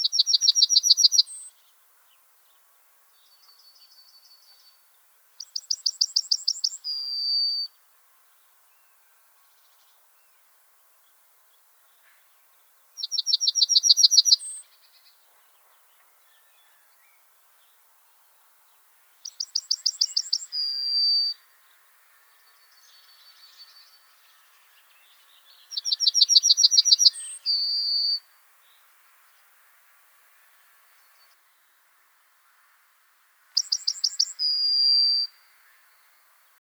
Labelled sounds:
Yellowhammer (Emberiza citrinella)
- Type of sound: song